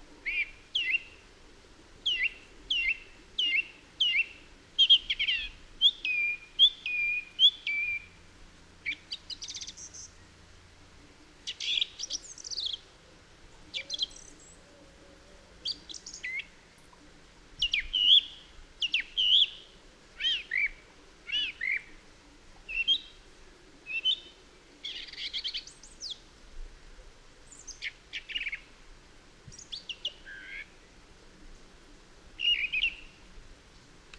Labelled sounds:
Song Thrush (Turdus philomelos)